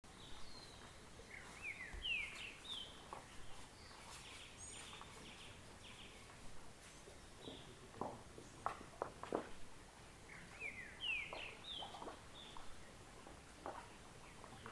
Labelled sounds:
Streaked Saltator (Saltator striatipectus)
- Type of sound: song
- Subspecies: flavidicollis
- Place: Loja, Ecuador
- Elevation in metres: 480
- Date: 2014-04-22 08:00